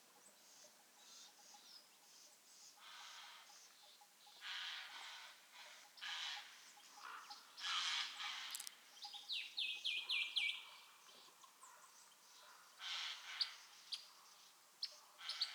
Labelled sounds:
Western Rock Nuthatch (Sitta neumayer)